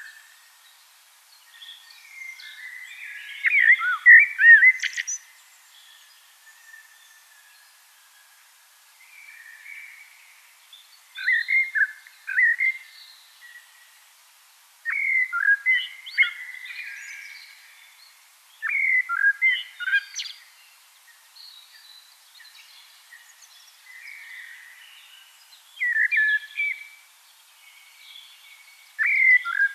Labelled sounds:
Common Blackbird (Turdus merula)
- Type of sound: song